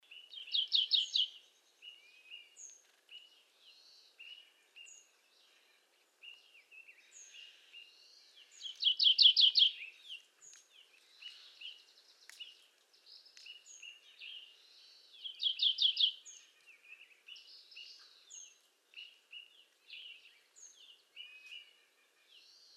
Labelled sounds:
Olive Warbler (Peucedramus taeniatus)
- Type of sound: song
- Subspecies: arizonae
- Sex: male
- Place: Mesa El Campanero, Yécora, Sonora, Mexico
- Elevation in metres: 2100
- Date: 2018-05-17 07:01
- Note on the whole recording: adult male foraging 7m up in an oak; some songs in second half with an interesting terminal note, e.g., after 1:00